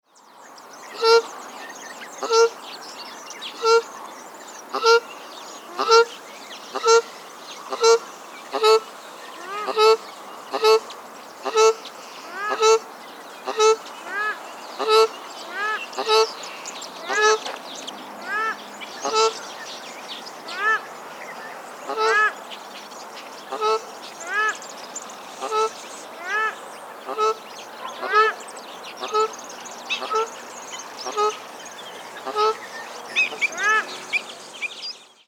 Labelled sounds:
South African Shelduck (Tadorna cana)
- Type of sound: call
- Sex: female, male
- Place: Langebaan Country Estate, Western Cape, South Africa
- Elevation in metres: 10
- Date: 2017-10-02 07:00
- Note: The loud honking call is from the male, standing by the water's edge. The female gives a softer call in the background